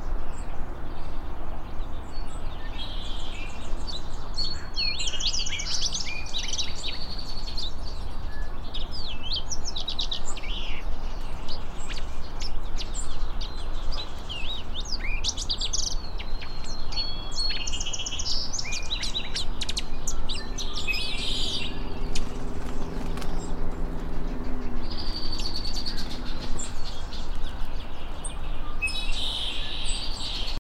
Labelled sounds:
Sooty Fox Sparrow (Passerella unalaschcensis)